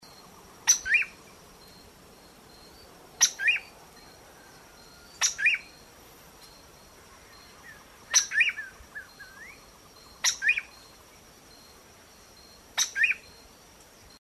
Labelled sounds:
Groove-billed Ani (Crotophaga sulcirostris)
- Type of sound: call
- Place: El Triunfo Alto, Chaguarpamba, Loja, Ecuador
- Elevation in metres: 1200
- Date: 2012-07-03 09:30